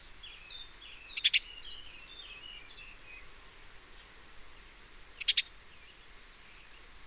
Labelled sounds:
House Sparrow (Passer domesticus)
- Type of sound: alarm call
- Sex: male
- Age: adult
- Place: Fécamp, Seine-Maritime, Normandie, France
- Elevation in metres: 20
- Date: 2020-06-07 06:54
- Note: Tascam DR05 - Dodotronic AOM5024L parabole. And the ocean in background